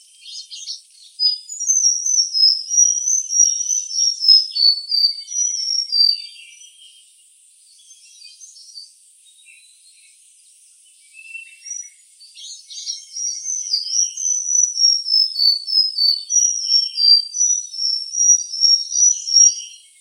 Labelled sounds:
White-gorgeted Flycatcher (Anthipes monileger)
- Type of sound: song
- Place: Doi Inthanon National Park, Chiang Mai, Thailand
- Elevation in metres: 1600
- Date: 2015-02-23 10:00